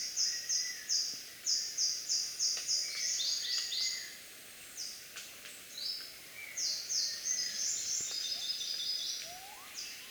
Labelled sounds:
Olive-backed Sunbird (Cinnyris jugularis)
- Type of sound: song